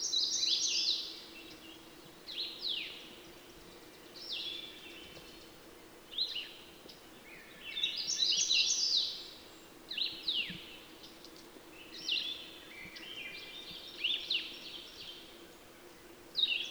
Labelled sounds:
Blue-headed Vireo (Vireo solitarius)
- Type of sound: song